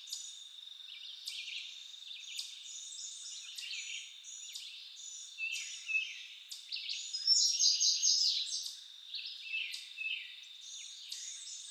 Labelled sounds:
Tufted Titmouse (Baeolophus bicolor)